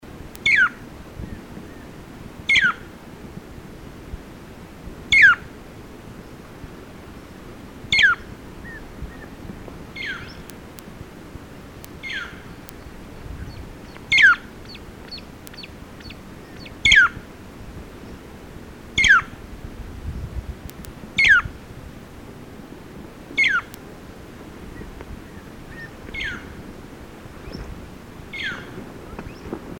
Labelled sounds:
Tawny Antpitta (Grallaria quitensis)
- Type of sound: call
- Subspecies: quitensis
- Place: Carchi: Páramo El Angel near turnoff to Aguas Hediondas, Ecuador
- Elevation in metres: 3400
- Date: 1990-11-15